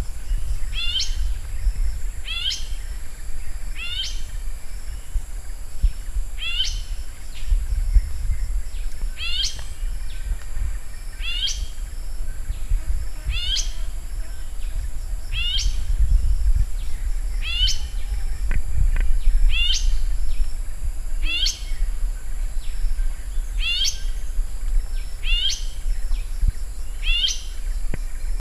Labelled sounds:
Olive Bulbul (Iole viridescens)
- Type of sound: call